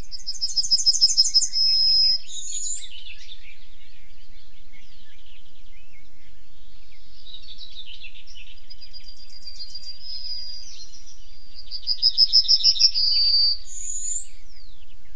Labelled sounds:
Yellowhammer (Emberiza citrinella)
- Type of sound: song